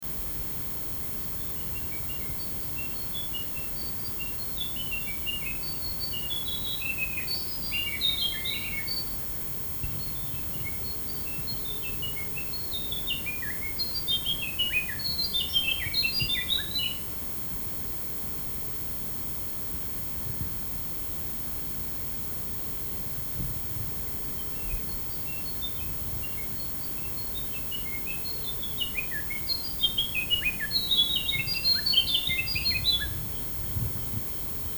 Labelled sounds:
White-browed Shortwing (Brachypteryx montana)
- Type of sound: song
- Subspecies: saturata
- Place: Sumatra, Gunung Kerinci, Indonesia
- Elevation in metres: 2800